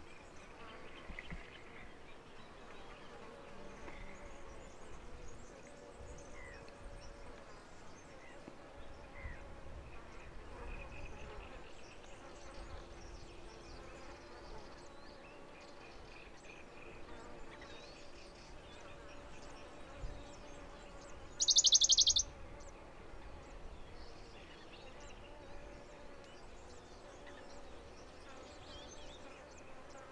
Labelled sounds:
Western Bonelli's Warbler (Phylloscopus bonelli)
- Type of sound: song